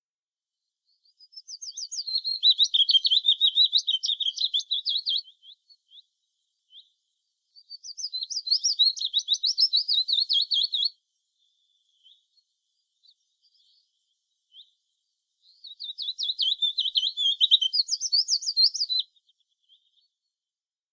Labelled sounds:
Willow Warbler (Phylloscopus trochilus)
- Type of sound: subsong
- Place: Essen-Fischlaken, Ruhrgebiet, Nordrhein-Westfalen, Germany
- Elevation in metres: 70
- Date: 2017-04-10 15:49